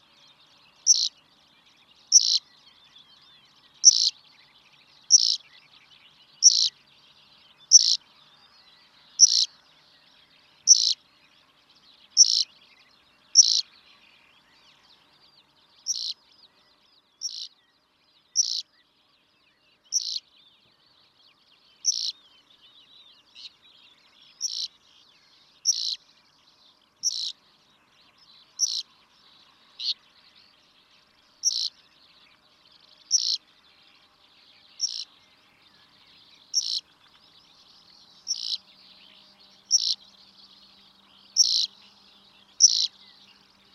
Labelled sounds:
Corn Bunting (Emberiza calandra)
- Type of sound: call